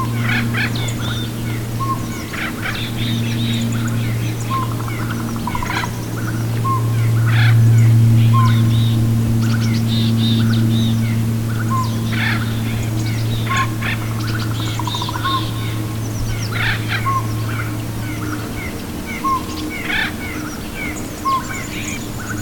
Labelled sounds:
Northern Pygmy Owl (Glaucidium californicum)
- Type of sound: call